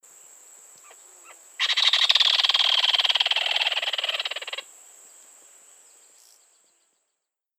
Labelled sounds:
Grey-breasted Crake (Laterallus exilis)
- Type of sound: song
- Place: Reserva Natural Palmarí, Rio Javarí, AM, Brazil
- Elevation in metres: 80
- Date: 2018-08-19 09:30